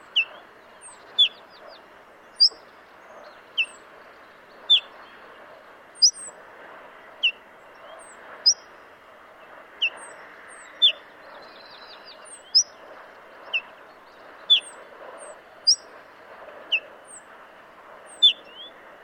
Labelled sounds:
Ortolan Bunting (Emberiza hortulana)
- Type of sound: call